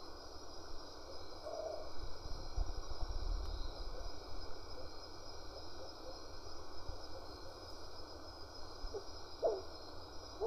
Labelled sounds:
Mottled Owl (Strix virgata)
- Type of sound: call